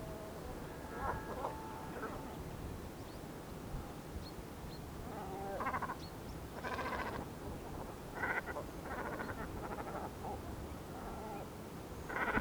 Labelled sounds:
Great Cormorant (Phalacrocorax carbo)
- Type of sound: call